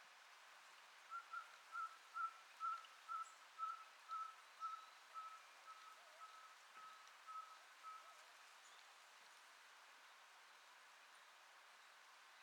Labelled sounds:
Subtropical Pygmy Owl (Glaucidium parkeri)
- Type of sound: song